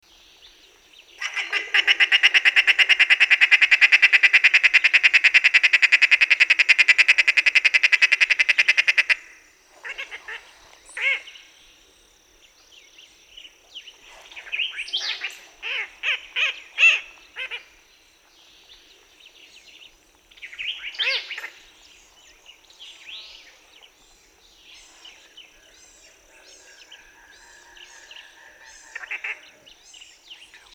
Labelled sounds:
Great Lizard Cuckoo (Coccyzus merlini)
- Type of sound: call, song
- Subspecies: bahamensis
- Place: Maiden Hair Coppice, North Andros, Bahamas
- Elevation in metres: 20
- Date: 2016-05-22 07:20
- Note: song and calls from one of a pair of birds moving at mid-height in tall pine forest at the edge of a dense hardwood coppice